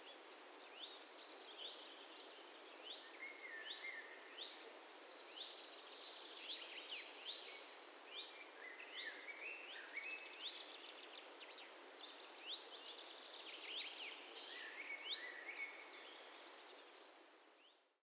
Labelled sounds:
Yellowhammer (Emberiza citrinella)
- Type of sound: alarm call